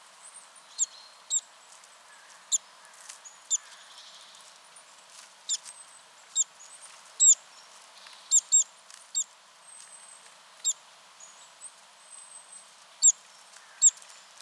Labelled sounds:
European Crested Tit (Lophophanes cristatus)
- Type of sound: begging call